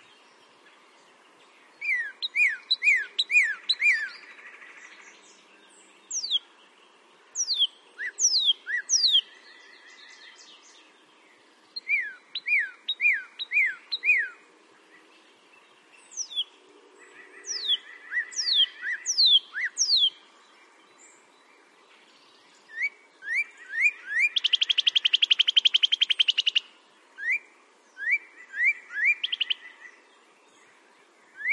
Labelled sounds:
Northern Cardinal (Cardinalis cardinalis)
- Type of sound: song